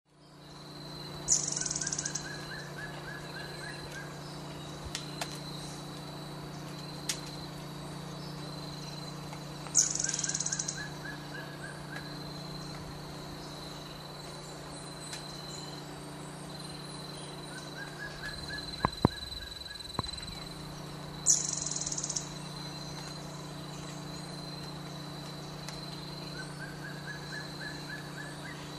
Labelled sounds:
Cinnamon Flycatcher (Pyrrhomyias cinnamomeus)
- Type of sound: song
- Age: adult
- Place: Sector La Zarza, Cordillera del Cóndor (Zamora Chinchipe), Ecuador
- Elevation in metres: 1600
- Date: 2012-11-10 09:00